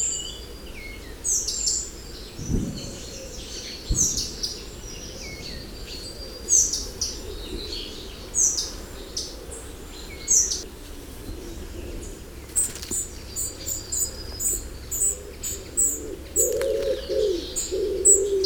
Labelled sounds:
Spotted Flycatcher (Muscicapa striata)